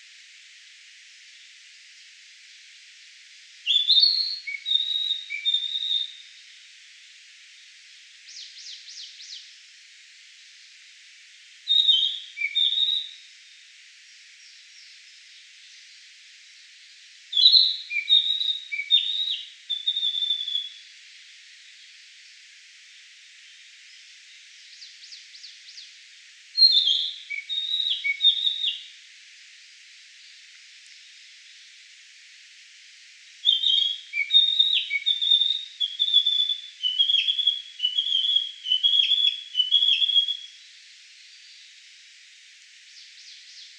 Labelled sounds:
Narcissus Flycatcher (Ficedula narcissina)
- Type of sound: song